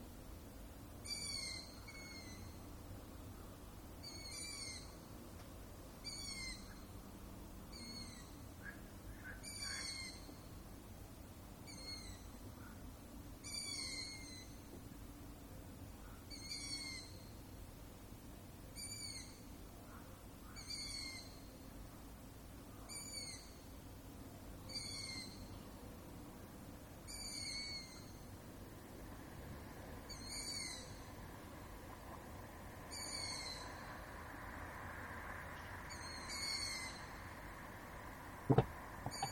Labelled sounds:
Long-eared Owl (Asio otus)
- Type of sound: begging call